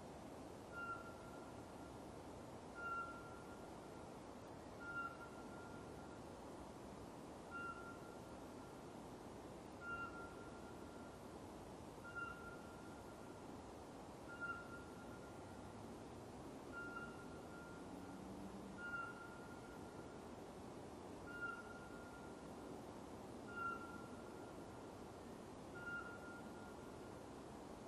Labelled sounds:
Eurasian Pygmy Owl (Glaucidium passerinum)
- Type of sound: song